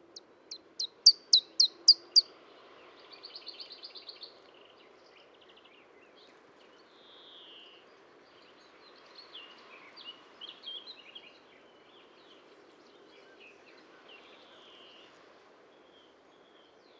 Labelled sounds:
Iberian Chiffchaff (Phylloscopus ibericus)
- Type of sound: song